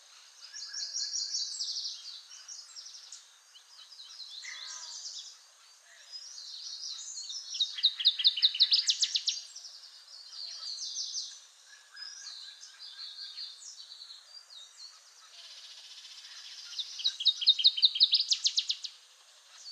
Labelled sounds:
Northern Waterthrush (Parkesia noveboracensis)